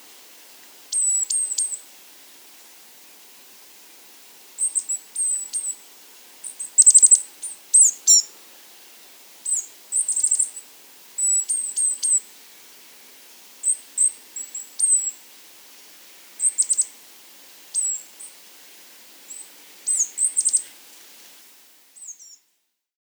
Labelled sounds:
Coal Tit (Periparus ater)